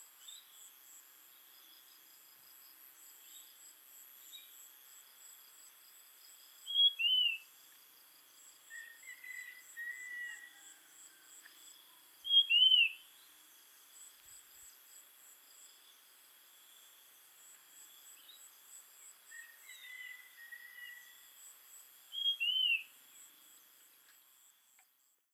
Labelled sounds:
Puff-throated Babbler (Pellorneum ruficeps)
- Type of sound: song